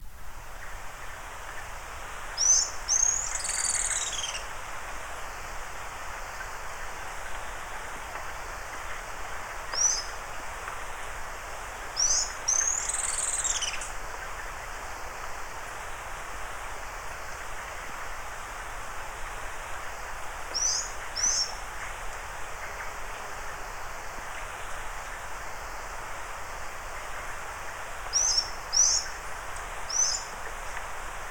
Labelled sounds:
White-banded Tyrannulet (Mecocerculus stictopterus)
- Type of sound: call, song
- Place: Páramo del Batallon, Tachira, Venezuela
- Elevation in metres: 2700
- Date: 1996-12-18 06:00
- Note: ID certainty 100%. (Archiv. tape 49 side A track 8 seq. A)